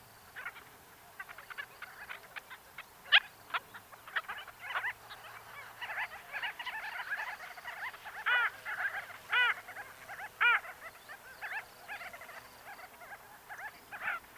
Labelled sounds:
Gull-billed Tern (Gelochelidon nilotica)
- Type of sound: flight call